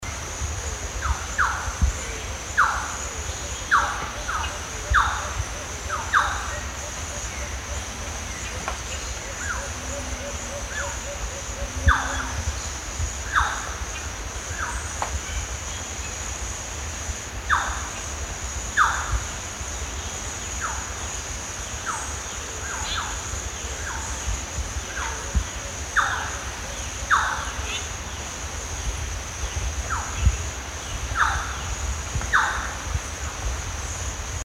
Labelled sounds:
Makira Honeyeater (Meliarchus sclateri)
- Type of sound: call
- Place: lower Baranaigasi Ridge, Makira, Solomon Islands
- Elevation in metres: 350
- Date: 2006-12-08 09:40
- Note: Not seen. Tape ref. A 255-261